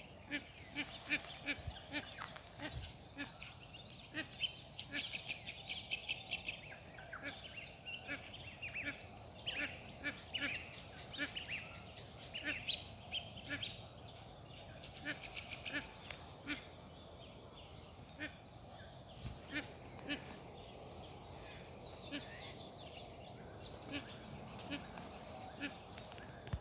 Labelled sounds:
Raja Shelduck (Radjah radjah)